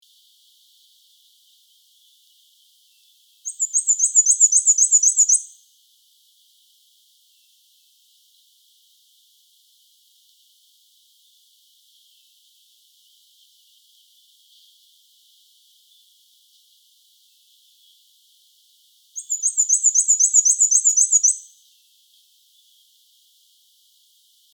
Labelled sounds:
Black-and-white Warbler (Mniotilta varia)
- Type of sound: song
- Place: Sewanee, TN, United States
- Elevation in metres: 570
- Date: 2010-04-23 10:11